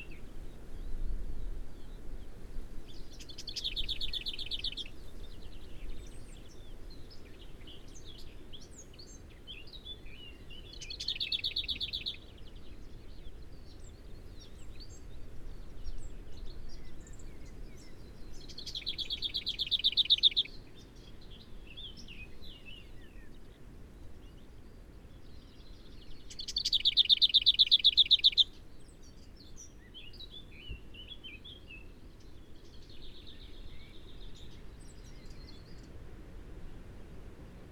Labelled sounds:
Lesser Whitethroat (Curruca curruca)
- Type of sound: song